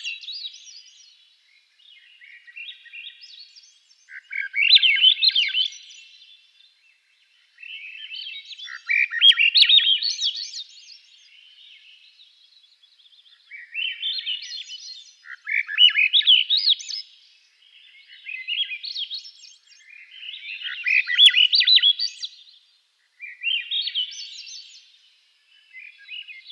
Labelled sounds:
Swainson's Thrush (Catharus ustulatus)
- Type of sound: song